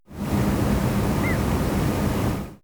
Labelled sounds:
Little Bittern (Ixobrychus minutus)
- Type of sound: flight call, nocturnal flight call
- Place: Castelnau-le-Lez, Hérault, Occitanie, France
- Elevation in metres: 40
- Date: 2020-04-25 03:00
- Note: Sounds more like Night, but I'm not sure